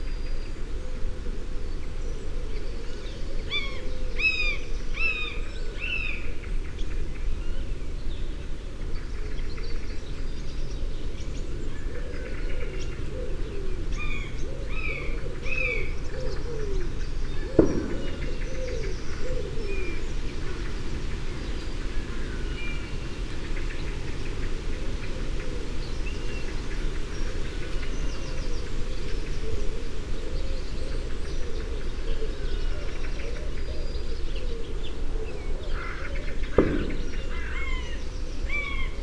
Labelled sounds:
Common Buzzard (Buteo buteo)
- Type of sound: call